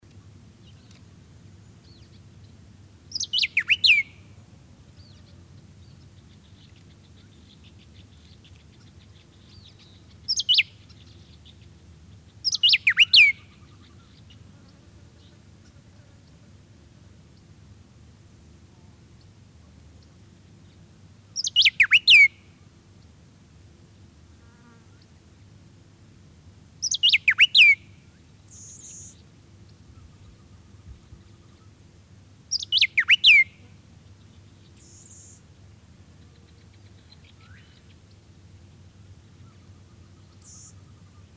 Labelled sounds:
Superciliated Wren (Cantorchilus superciliaris)
- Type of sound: song
- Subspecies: superciliaris
- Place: Guayas: 3 km E Pacoa Beach, Ecuador
- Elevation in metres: 10
- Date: 2003-02-16 08:20